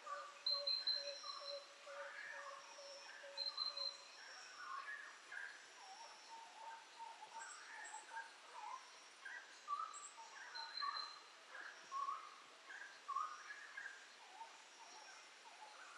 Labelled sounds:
Tawny-bellied Screech Owl (Megascops watsonii)
- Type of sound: song